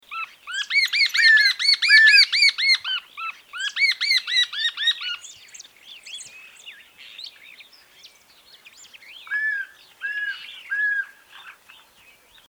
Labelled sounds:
Abyssinian Scimitarbill (Rhinopomastus minor)
- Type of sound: song
- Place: Aledeghi plains, Afar, Ethiopia
- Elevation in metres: 900
- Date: 2015-12-11